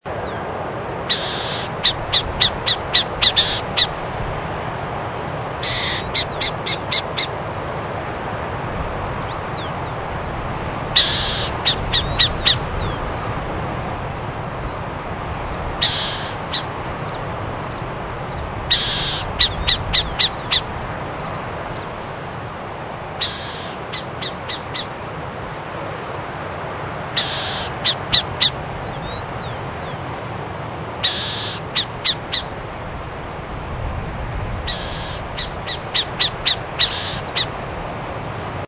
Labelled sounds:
Burrowing Owl (Athene cunicularia)
- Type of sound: birds; alarming near a nest
- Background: Band-tailed Sierra-finch (song)_Rufous-collared Sparrow (song)
- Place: Lagunillas, Chile
- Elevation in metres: 4
- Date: 2008-10-13 16:30
- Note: 2 birds; alarming near a nest